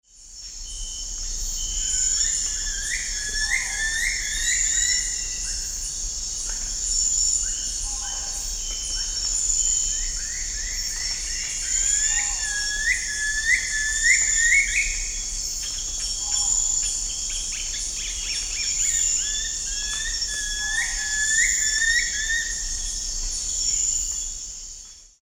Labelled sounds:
Northern Barred Woodcreeper (Dendrocolaptes sanctithomae)
- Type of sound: duet
- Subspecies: colombianus
- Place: Esmeraldas: Guadual, Río Cayapas, Ecuador
- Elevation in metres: 60
- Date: 1998-08-20